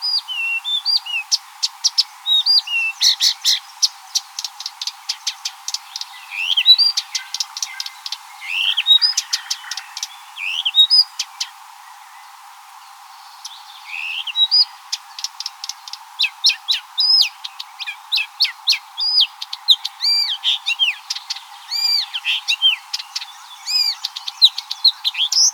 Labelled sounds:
Blyth's Reed Warbler (Acrocephalus dumetorum)
- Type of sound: song